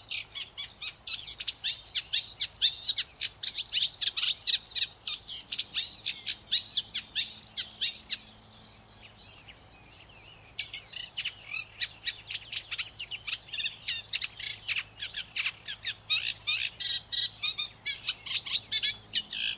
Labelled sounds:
Eurasian Reed Warbler (Acrocephalus scirpaceus)
- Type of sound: song